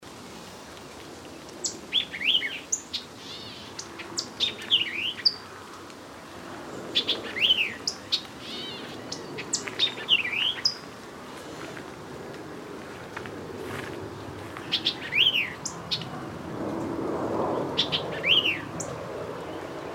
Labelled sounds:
White-eyed Vireo (Vireo griseus)
- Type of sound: song
- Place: Jamaica Bay Wildlife Refuge, New York City, United States
- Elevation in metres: 0
- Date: 2014-08-03 08:00
- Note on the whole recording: Habitat: shrubs in salt marshes